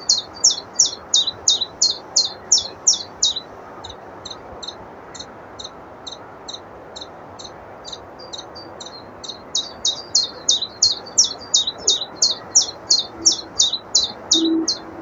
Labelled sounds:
Common Chiffchaff (Phylloscopus collybita)
- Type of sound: song